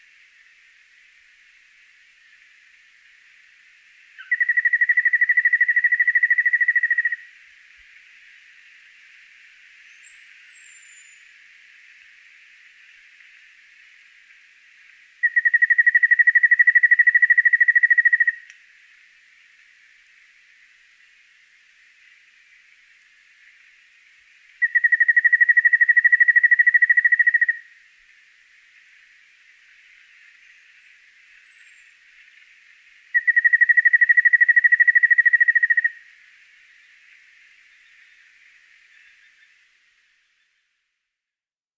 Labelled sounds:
Chestnut Antpitta (Grallaria blakei)
- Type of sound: song